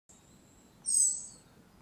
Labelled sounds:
European Robin (Erithacus rubecula)
- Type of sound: alarm call
- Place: Oder-Spree (near Storkow (Mark)), Brandenburg, Germany
- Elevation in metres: 40
- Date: 2016-10-10 07:30